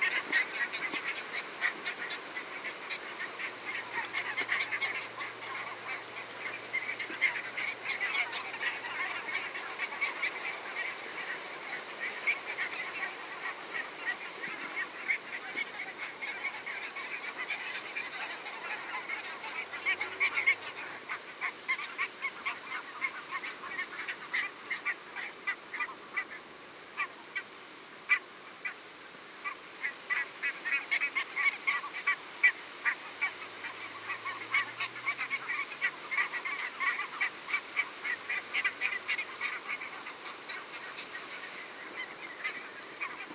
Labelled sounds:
Barnacle Goose (Branta leucopsis)
- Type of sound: call
- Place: Ouddorp, Goeree-Overflakkee, Zuid-Holland, Netherlands
- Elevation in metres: 0
- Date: 2020-03-01 14:00